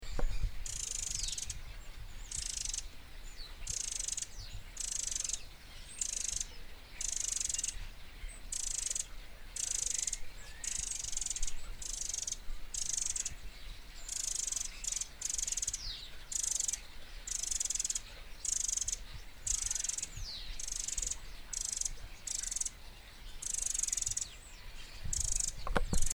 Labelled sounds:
Eurasian Wren (Troglodytes troglodytes)
- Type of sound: call
- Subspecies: zetlandicus
- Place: Mill (near Quendale), Shetland Islands, Scotland, United Kingdom
- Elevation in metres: 10
- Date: 2020-10-15 09:00
- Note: Calls from bird in sheltered garden